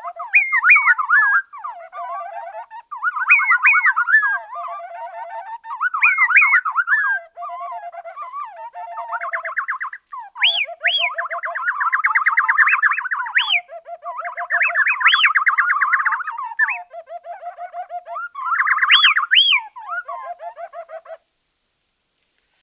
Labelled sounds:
Plain-tailed Wren (Pheugopedius euophrys)
- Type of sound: song